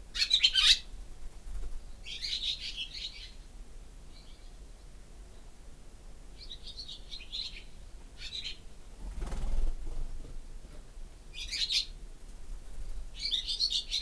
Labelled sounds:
Barn Swallow (Hirundo rustica)
- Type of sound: call